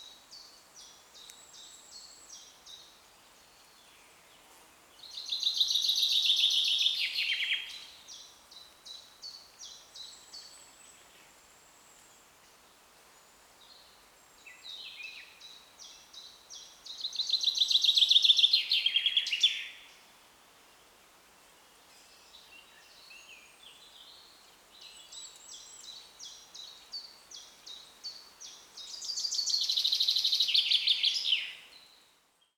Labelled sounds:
Common Chaffinch (Fringilla coelebs)
- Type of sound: song